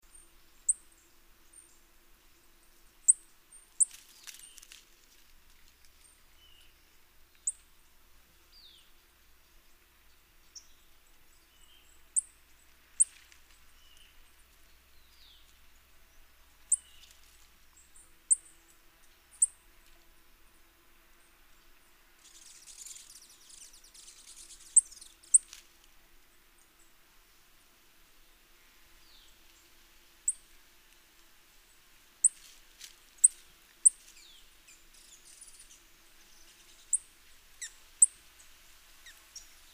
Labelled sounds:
Black-and-yellow Phainoptila (Phainoptila melanoxantha)
- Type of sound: call
- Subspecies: melanoxantha
- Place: Providencia Road, Cerro de la Muerte, San Jose, Costa Rica
- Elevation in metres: 3000
- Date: 2011-02-06 09:50
- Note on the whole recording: natural vocalization; calls from a male bird foraging low in roadside scrub